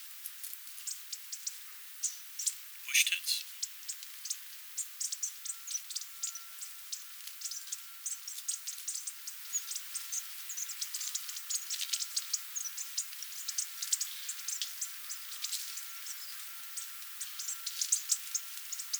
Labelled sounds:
American Bushtit (Psaltriparus minimus)
- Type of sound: call
- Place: Smith Bybee Wetlands, North Portland, Multnomah County, Oregon, United States
- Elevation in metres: 0
- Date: 2021-09-16 12:32